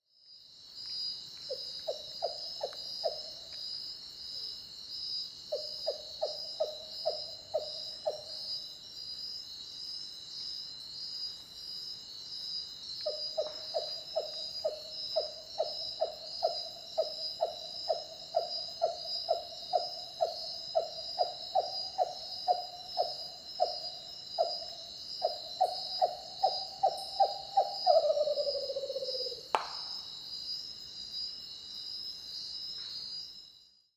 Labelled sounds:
Marbled Frogmouth (Podargus ocellatus)
- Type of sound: song
- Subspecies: marmoratus
- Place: Old Coen Track, Iron Range National Park, Queensland, Australia
- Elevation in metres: 40
- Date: 2018-09-28 20:30